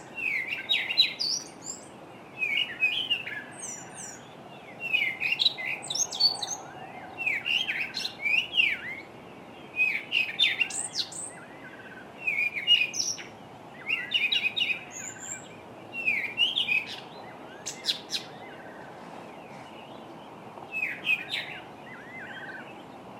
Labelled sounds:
Cape Robin-Chat (Cossypha caffra)